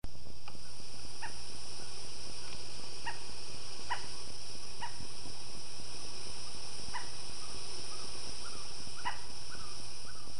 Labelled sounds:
Pompadour Cotinga (Xipholena punicea)
- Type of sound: call
- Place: Allpahuayo-Mishana Reserve, Loreto, Peru
- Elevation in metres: 100